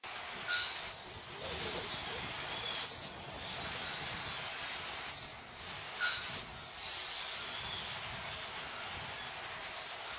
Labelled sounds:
Black-faced Solitaire (Myadestes melanops)
- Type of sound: song
- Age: adult
- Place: Monteverde Cloud Forest Biological Preserve (near Monteverde), Provincia de Puntarenas, Costa Rica
- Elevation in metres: 1500
- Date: 1987-06-19 17:00
- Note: One song of a solitaire found in the cloud forest. Identified by a local guide